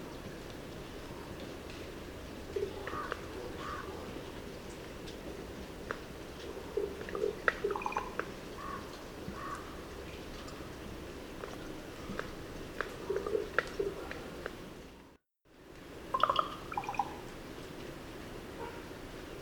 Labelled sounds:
Northern Raven (Corvus corax)
- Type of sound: call